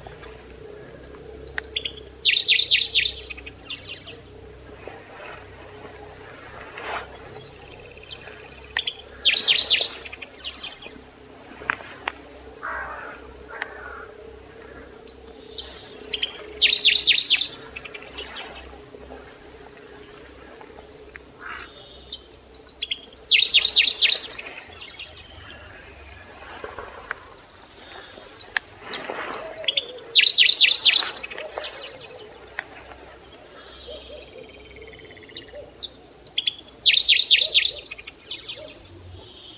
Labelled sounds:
Middendorff's Grasshopper Warbler (Helopsaltes ochotensis)
- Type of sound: song